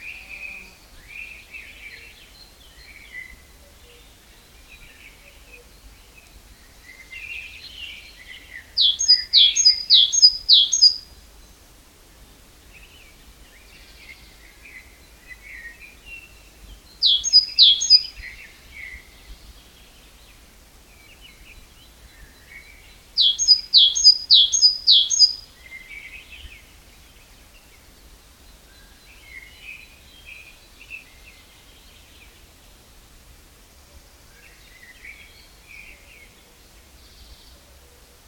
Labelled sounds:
Great Tit (Parus major)
- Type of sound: song